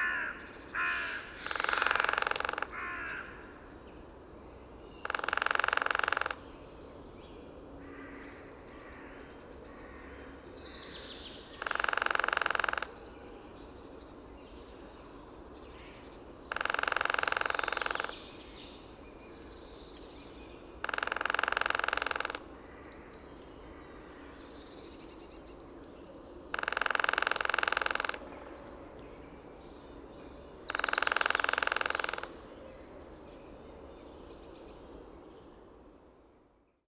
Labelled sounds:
Lesser Spotted Woodpecker (Dryobates minor)